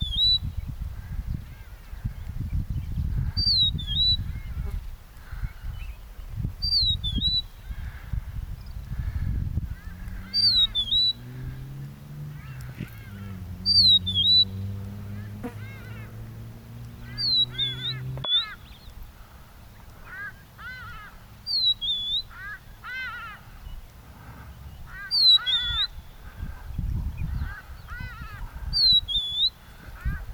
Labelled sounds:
Rufous-naped Lark (Mirafra africana)
- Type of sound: call